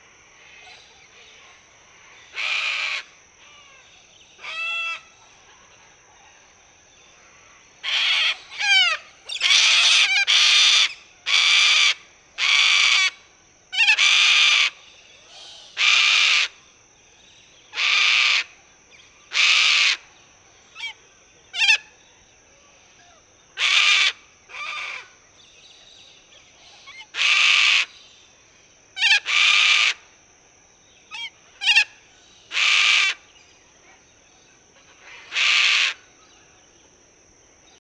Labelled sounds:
Little Corella (Cacatua sanguinea)
- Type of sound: call